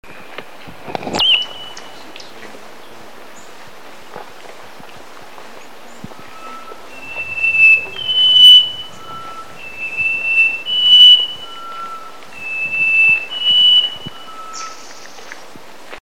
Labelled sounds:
Chestnut-breasted Wren (Cyphorhinus thoracicus)
- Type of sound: song
- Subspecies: dichrous
- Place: Pacific slope below P. N. Munchique, Cauca, Colombia
- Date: 1997-10-10 00:00